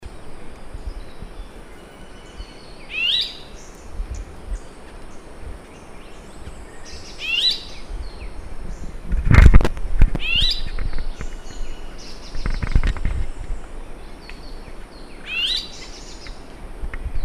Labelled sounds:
Olive Bulbul (Iole viridescens)
- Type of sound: call
- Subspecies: cinnamomeoventris
- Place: Ton Nga Chang Wildlife Sanctuary, Tambon Thung Tam Sao, Amphoe Hat Yai, Chang Wat Songkhla, Thailand
- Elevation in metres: 100
- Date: 2013-02-17 07:30